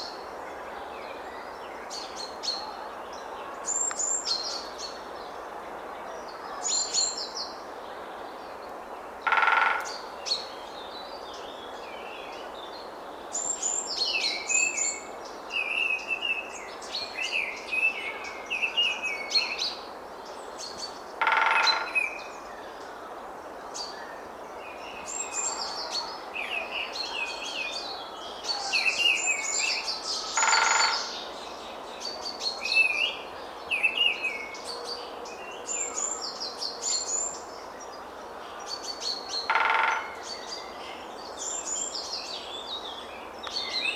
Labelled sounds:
Eurasian Blue Tit (Cyanistes caeruleus)
- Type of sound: song